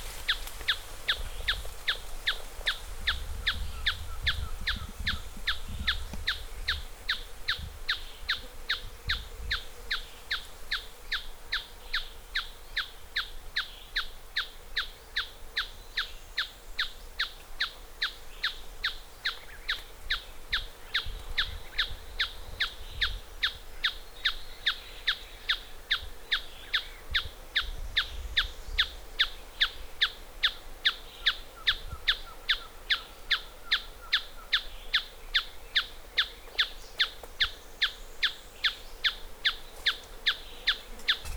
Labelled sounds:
Planalto Tapaculo (Scytalopus pachecoi)
- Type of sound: song